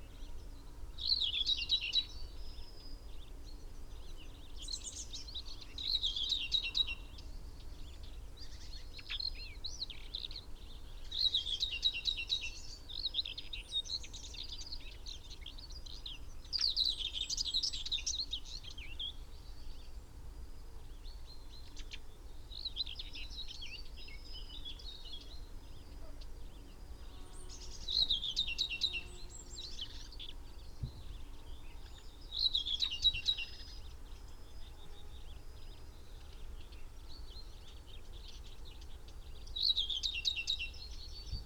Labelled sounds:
Common Whitethroat (Curruca communis)
- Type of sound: song